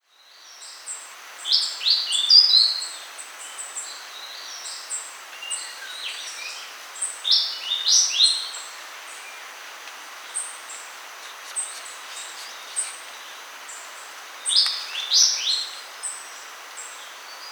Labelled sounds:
Citrine Canary-flycatcher (Culicicapa helianthea)
- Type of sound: song
- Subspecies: helianthea
- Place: Gunung Mahawu, Minahasa, North Sulawesi, Indonesia
- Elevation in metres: 1300
- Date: 2023-07-26 10:04